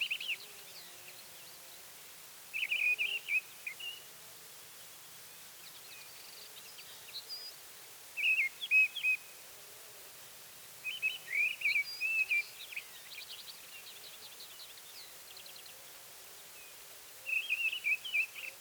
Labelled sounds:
Mistle Thrush (Turdus viscivorus)